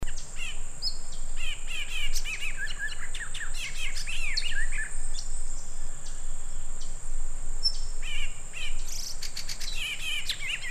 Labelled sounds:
Sulawesi Myna (Basilornis celebensis)
- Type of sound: call
- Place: Pulau Batudaka, Togian Islands, nr Unauna, Indonesia
- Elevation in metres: 50
- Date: 2011-06-21 15:50